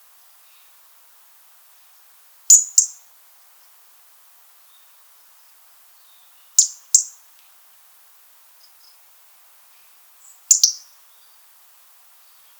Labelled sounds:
European Robin (Erithacus rubecula)
- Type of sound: call